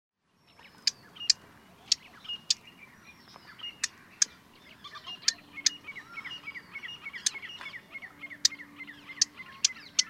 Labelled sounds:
Moustached Warbler (Acrocephalus melanopogon)
- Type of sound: call
- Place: Keoladeo National Park, Bharatpur, Rajasthan, India
- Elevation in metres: 170
- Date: 2019-02-19 09:50